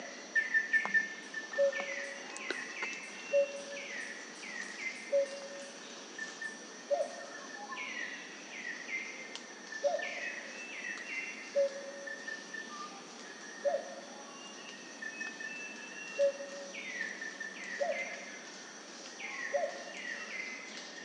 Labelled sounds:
Yellow-billed Barbet (Trachyphonus purpuratus)
- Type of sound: song
- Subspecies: elgonensis
- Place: Mainaro, Kibale National Park, Kamwenge, Western Region, Uganda
- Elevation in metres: 1200
- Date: 2013-03-17 08:30